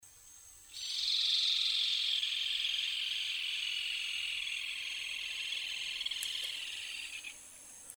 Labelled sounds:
White-throated Crake (Laterallus albigularis)
- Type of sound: call
- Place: Camino, Hacia Gandoca-Manzanillo-Limon, Costa Rica
- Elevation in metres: 30
- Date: 2014-07-03 14:30